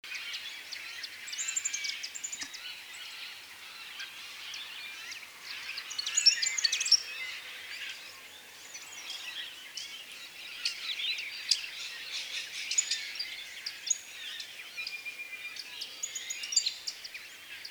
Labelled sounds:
Yellow-rumped Thornbill (Acanthiza chrysorrhoa)
- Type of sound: song
- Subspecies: leighi
- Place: Monarto South, South Australia, Australia
- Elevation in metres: 110
- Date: 2015-10-30 07:29